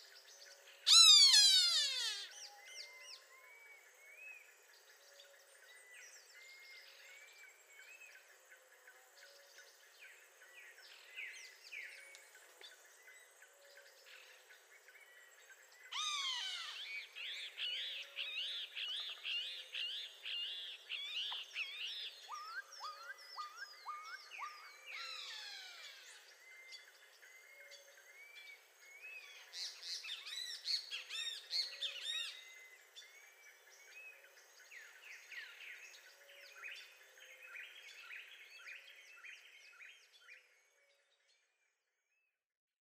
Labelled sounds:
Slender-billed Kite (Helicolestes hamatus)
- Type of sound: call